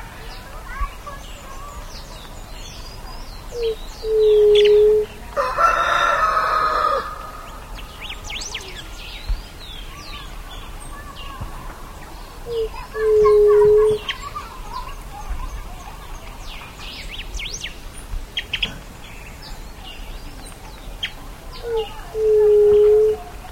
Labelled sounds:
White-tipped Dove (Leptotila verreauxi)
- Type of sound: song